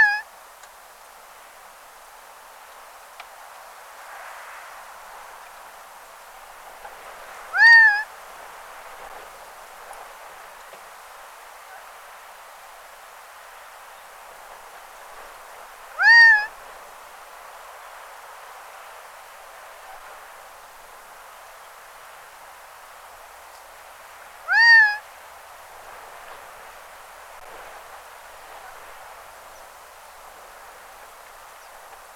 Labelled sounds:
Gambel's Quail (Callipepla gambelii)
- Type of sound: call